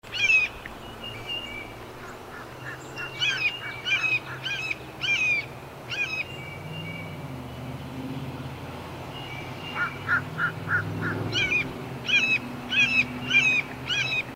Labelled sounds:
Red-shouldered Hawk (Buteo lineatus)
- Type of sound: call
- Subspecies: extimus
- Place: Sugarbush Dr, Holiday, Pasco, Florida, United States
- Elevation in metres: 0
- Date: 2013-04-03 08:00